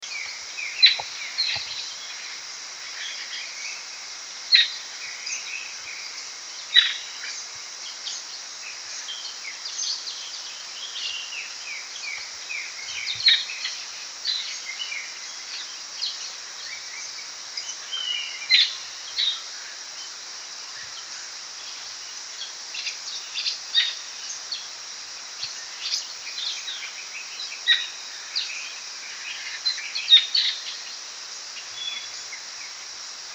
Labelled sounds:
Ashy-headed Laughingthrush (Argya cinereifrons)
- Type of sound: call
- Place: Sinharaja NP, Ratnapura, Sri Lanka
- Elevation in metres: 500
- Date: 2014-12-13